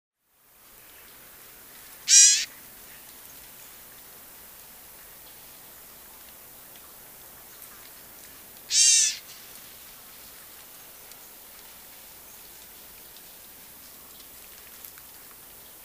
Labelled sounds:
Black-capped Gnatcatcher (Polioptila nigriceps)
- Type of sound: call
- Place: Patagonia Lake SP, Santa Cruz County, Arizona, United States
- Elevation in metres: 1200
- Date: 2016-12-27 12:12